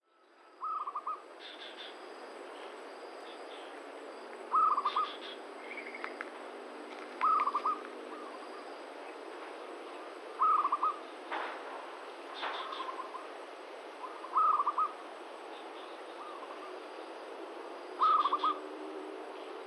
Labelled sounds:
Zebra Dove (Geopelia striata)
- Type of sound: call, song
- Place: Malaysian Rubber Research Institute, Selangor, Malaysia
- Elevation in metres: 30
- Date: 2017-01-16 17:11
- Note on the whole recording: Variety of vocalisations in this clip